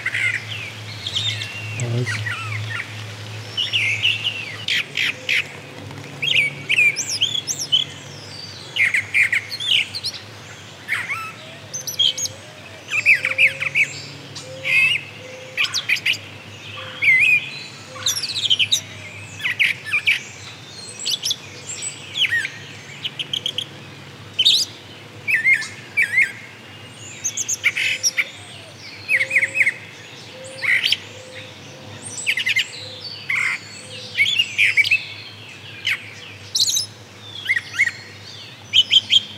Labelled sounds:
Brown Thrasher (Toxostoma rufum)
- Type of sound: song